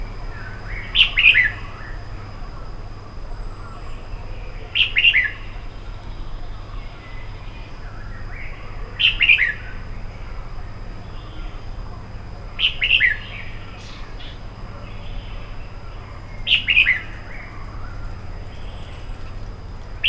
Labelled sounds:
Red-whiskered Bulbul (Pycnonotus jocosus)
- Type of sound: song
- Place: Chiang Dao, Chiang Dao District, Chiang Mai, Thailand
- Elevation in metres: 2100
- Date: 2022-02-26 07:30